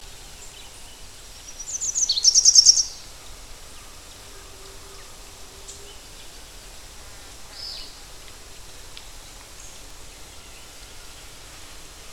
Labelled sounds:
Pink-headed Warbler (Cardellina versicolor)
- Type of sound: song
- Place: Ocosingo road, Chiapas, Mexico
- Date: 2003-04-13 09:15
- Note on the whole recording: ID certainty 100%. (Archiv. tape 166 side B track 13 seq. A)